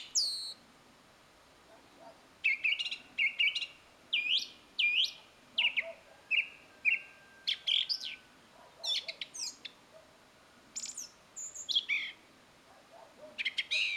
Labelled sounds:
Song Thrush (Turdus philomelos)
- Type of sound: song